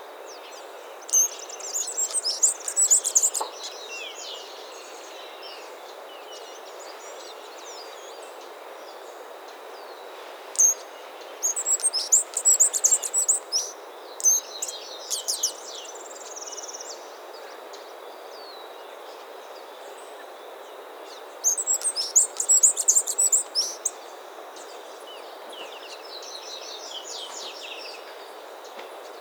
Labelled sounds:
Andean Emerald (Uranomitra franciae)
- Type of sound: song
- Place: Santuario de Flora y Fauna Otún-Quimbaya, Pereira, Risaralda, Colombia
- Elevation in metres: 1700
- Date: 2018-11-14 06:30